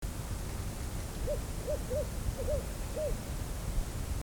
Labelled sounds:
Fulvous Owl (Strix fulvescens)
- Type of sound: call
- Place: Caquipec mountain, Alta Verapaz, Guatemala
- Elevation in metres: 2300
- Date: 1998-07-19